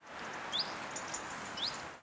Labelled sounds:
Common Chiffchaff (Phylloscopus collybita)
- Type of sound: call
- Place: Vila Nova de Cacela (near Tavira), Vila Real de Santo António, Faro, Portugal
- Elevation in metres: 0
- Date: 2019-10-27 07:29